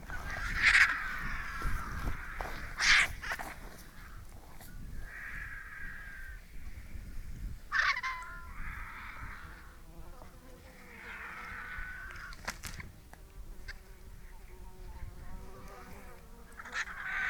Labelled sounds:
Griffon Vulture (Gyps fulvus)
- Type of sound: call
- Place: Arrondissement de Bayonne (near Lecumberry), Pyrénées-Atlantiques, Nouvelle-Aquitaine, France
- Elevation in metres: 1400
- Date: 2022-07-27 13:00